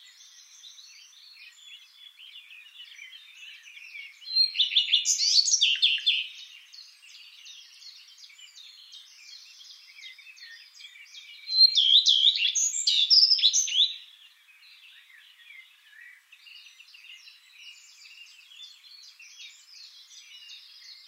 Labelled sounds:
Common Redstart (Phoenicurus phoenicurus)
- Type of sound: song